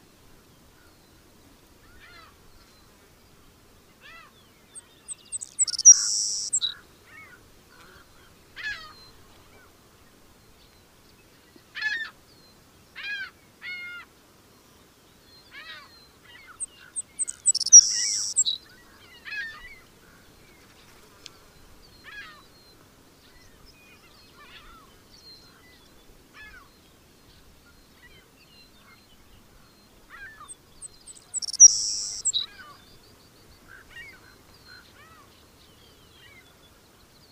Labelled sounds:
Savannah Sparrow (Passerculus sandwichensis)
- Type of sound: song